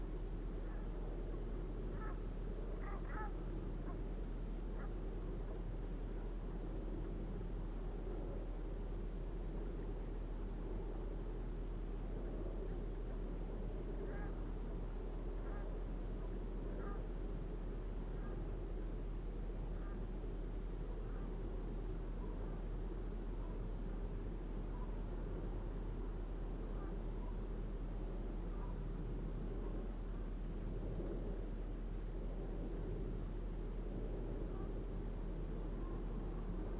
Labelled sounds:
Brant Goose (Branta bernicla)
- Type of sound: nocturnal flight call
- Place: Radenac, Morbihan, Bretagne, France
- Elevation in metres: 100
- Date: 2020-11-05 02:30